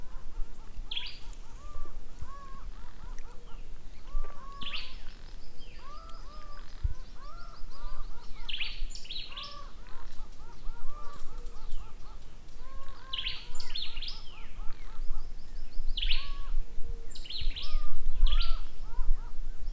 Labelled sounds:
Superciliated Wren (Cantorchilus superciliaris)
- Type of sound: alarm call, song
- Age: adult
- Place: Puna, subida al cerro Zambapala, Guayaquil, Guayas, Ecuador
- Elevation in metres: 40
- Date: 2016-07-16 15:00
- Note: Arid scrub near dry woodland remnants